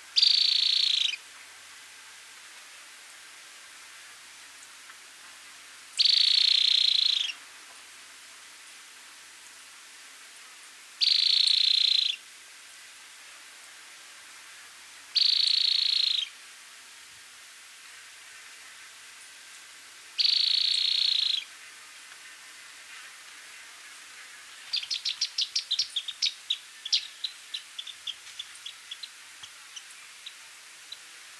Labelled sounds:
Tufted Tit-Tyrant (Anairetes parulus)